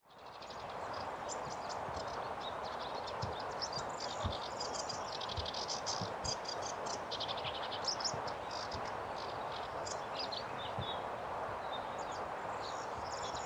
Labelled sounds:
Sedge Warbler (Acrocephalus schoenobaenus)
- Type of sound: song
- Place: Alvega (near Ortiga), Abrantes, Santarém, Portugal
- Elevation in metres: 40
- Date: 2021-04-01 10:30